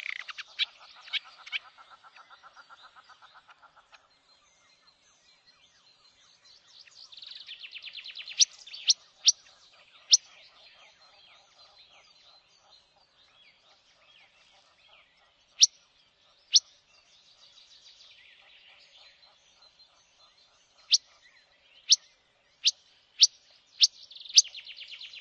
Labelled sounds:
Marsh Warbler (Acrocephalus palustris)
- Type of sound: song